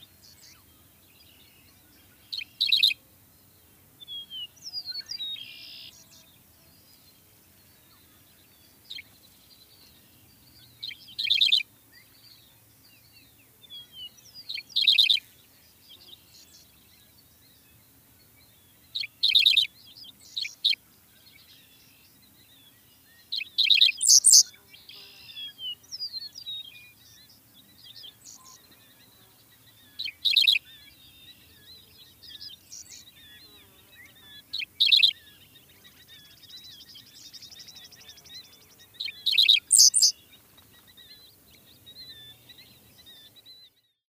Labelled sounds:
Dickcissel (Spiza americana)
- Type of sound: song